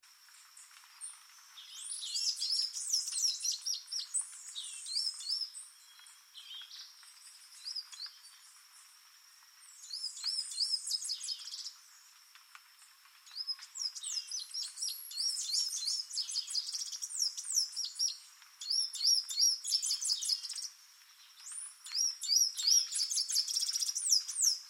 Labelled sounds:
Choco Brushfinch (Atlapetes crassus)
- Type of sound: song
- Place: Un Poco del Choco, Pichincha, Ecuador
- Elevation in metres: 1200
- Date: 2014-11-29 08:30
- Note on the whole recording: playback of its own song